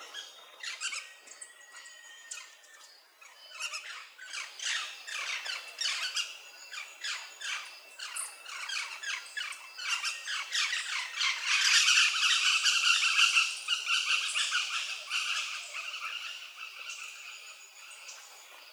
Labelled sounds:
Rose-fronted Parakeet (Pyrrhura roseifrons)
- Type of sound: call
- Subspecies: roseifrons
- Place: Sadiri Lodge, Bolivia
- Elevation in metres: 850
- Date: 2023-11-06 06:28